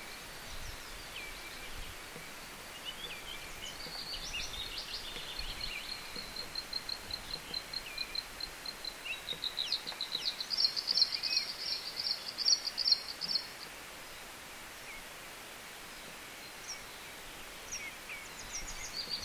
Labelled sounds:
Bluethroat (Luscinia svecica)